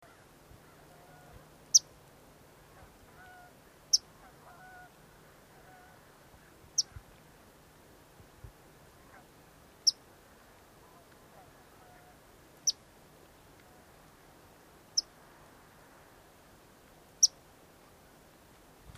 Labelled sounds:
Swamp Sparrow (Melospiza georgiana)
- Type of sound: alarm call
- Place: Columbia-Shuswap B (near Revelstoke), Columbia-Shuswap, British Columbia, Canada
- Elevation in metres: 440
- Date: 2013-09-16 09:30